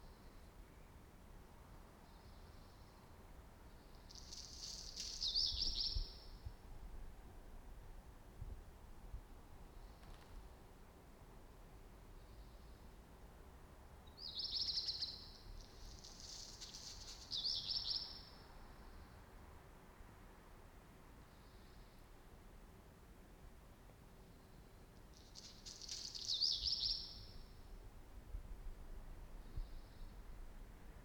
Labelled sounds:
Black Redstart (Phoenicurus ochruros)
- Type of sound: song